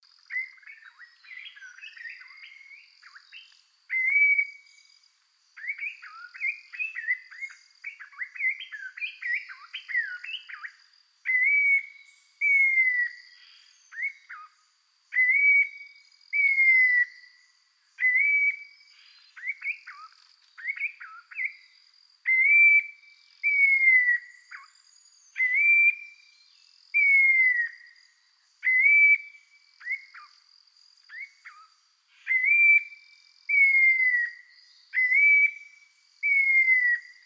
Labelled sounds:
Falcated Wren-Babbler (Ptilocichla falcata)
- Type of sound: song
- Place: Narra, Palawan, Mount Victoria, Philippines
- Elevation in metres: 1345
- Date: 2016-05-13 08:30